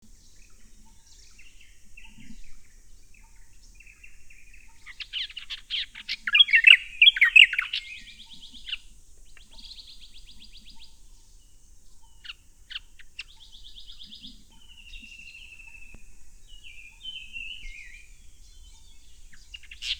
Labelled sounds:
Bronzed Drongo (Dicrurus aeneus)
- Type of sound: call
- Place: Bhagwan Mahaveer Sanctuary And Mollem National Park (near Mollem), South Goa, Goa, India
- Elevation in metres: 220
- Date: 2011-03-31 10:30